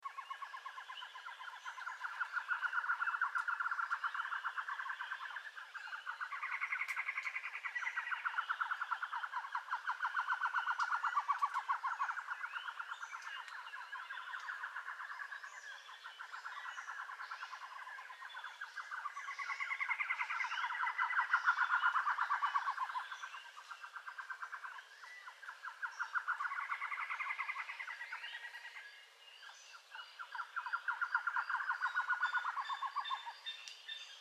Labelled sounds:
Citreoline Trogon (Trogon citreolus)
- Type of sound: call, song, interaction calls
- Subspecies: citreolus
- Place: Tecuitata (pueblo), Nayarit, Mexico
- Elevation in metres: 500
- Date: 2019-04-27 08:29